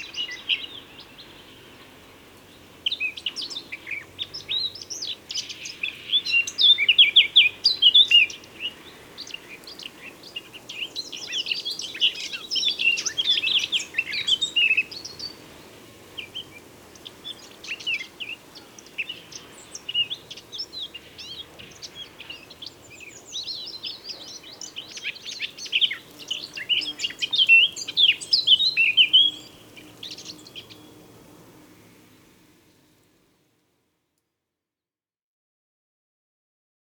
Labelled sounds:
Eurasian Blackcap (Sylvia atricapilla)